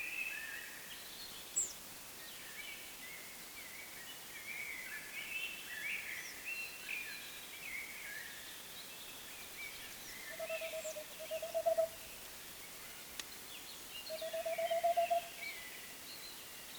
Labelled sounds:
Boreal Owl (Aegolius funereus)
- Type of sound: alarm call, begging call, call, song
- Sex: female, male
- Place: Grande-Rivière Château, Jura, Bourgogne-Franche-Comté, France
- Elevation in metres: 1100
- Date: 2021-04-09 23:00